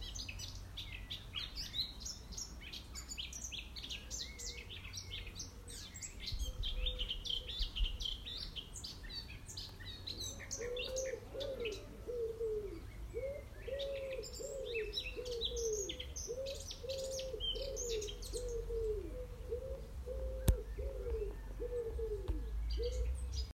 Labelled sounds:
Eurasian Blackcap (Sylvia atricapilla)
- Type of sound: song